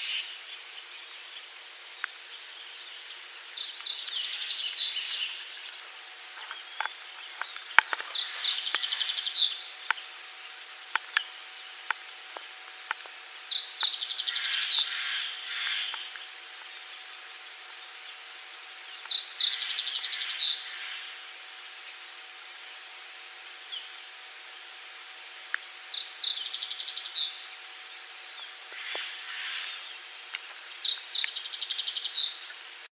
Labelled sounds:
Yellow-eyed Junco (Junco phaeonotus)